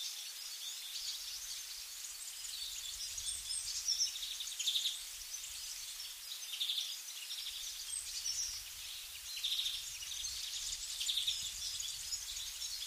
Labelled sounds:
European Greenfinch (Chloris chloris)
- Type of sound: call